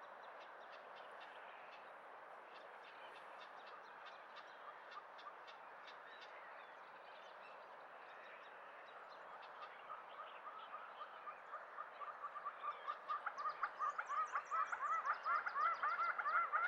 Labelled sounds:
Western Red-billed Hornbill (Tockus kempi)
- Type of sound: song